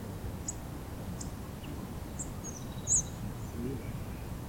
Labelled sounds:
Hawfinch (Coccothraustes coccothraustes)
- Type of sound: flight call
- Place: Tessenderlo, Limburg, Vlaanderen, Belgium
- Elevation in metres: 30
- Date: 2017-10-08 09:47
- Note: group of 8 flying over